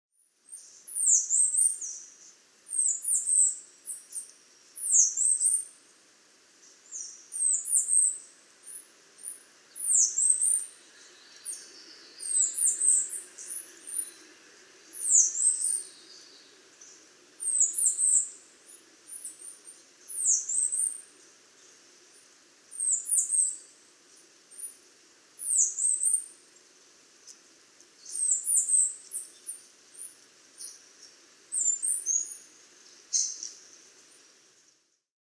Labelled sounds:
White-browed Brushfinch (Arremon torquatus)
- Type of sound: song
- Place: Calilegua NP, Jujuy, Argentina
- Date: 2013-10-21 08:00